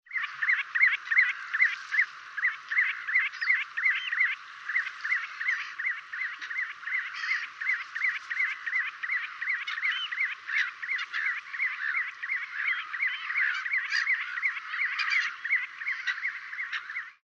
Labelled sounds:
Common Ringed Plover (Charadrius hiaticula)
- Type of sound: song
- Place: Nummer Een, Zeeland, Netherlands
- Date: 2009-04-05 09:00